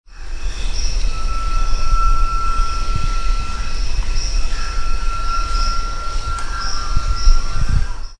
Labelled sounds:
Brazilian Tinamou (Crypturellus strigulosus)
- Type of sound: song
- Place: Tipishca Lodge, Madre de Dios, Peru
- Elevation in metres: 200
- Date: 2010-11-02 06:50
- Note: After playback. Not seen (but seen previous day in same place). Terra firme. Possibly two birds singing in recording?